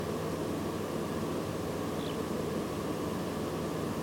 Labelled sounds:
Eurasian Skylark (Alauda arvensis)
- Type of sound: call, flight call, nocturnal flight call
- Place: Great Britain (near Scopwick), Lincolnshire, England, United Kingdom
- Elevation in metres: 20
- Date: 2020-09-21 01:56
- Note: Recorder runs all night in rural Lincolnshire. No modification to recording but 300Hz low-cut filter set on